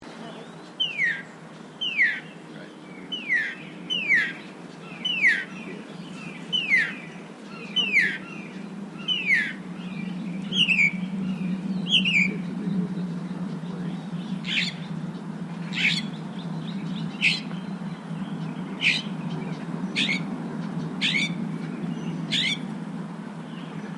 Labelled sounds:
Northern Mockingbird (Mimus polyglottos)
- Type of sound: song
- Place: Huntington Library and Botanical Gardens, Los Angeles Cty., California, United States
- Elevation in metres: 200
- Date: 2012-06-29 11:23
- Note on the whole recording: Extended cut in the desert section of the gardens of bird on a long stretch of mockery, including that of Western Scrub Jay, Acorn Woodpecker, Oak Titmouse, and others. Noise below 100 Hz filtered to remove wind and street noise